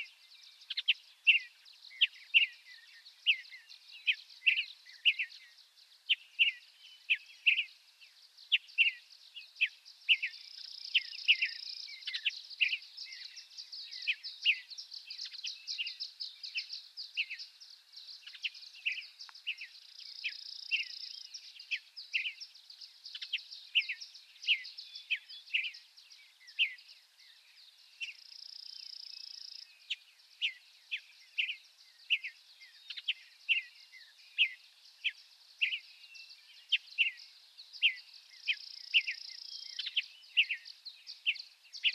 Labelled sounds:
Western Bluebird (Sialia mexicana)
- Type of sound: dawn song